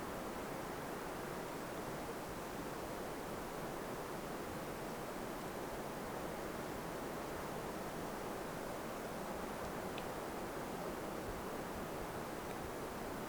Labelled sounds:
Maghreb Owl (Strix mauritanica)
- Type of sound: song